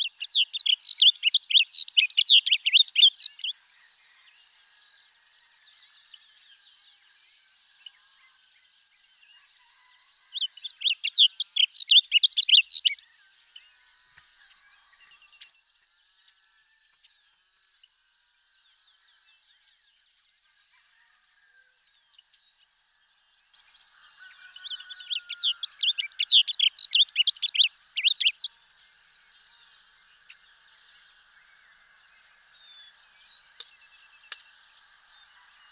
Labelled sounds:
Blue Grosbeak (Passerina caerulea)
- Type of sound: song